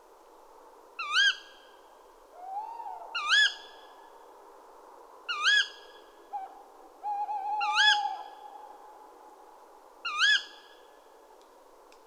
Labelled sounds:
Tawny Owl (Strix aluco)